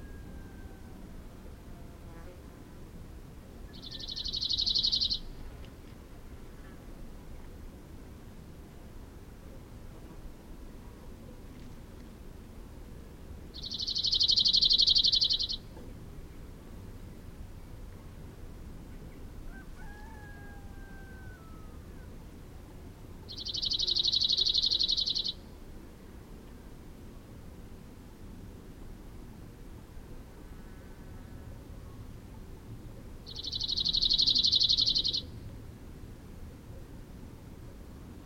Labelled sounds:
Cirl Bunting (Emberiza cirlus)
- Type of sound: song